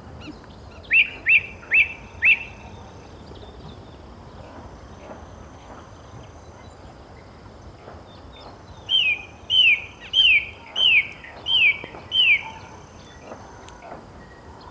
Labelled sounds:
White-collared Blackbird (Turdus albocinctus)
- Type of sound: song